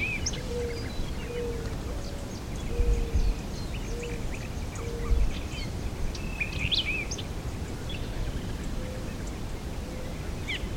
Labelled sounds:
White-eyed Vireo (Vireo griseus)
- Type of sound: song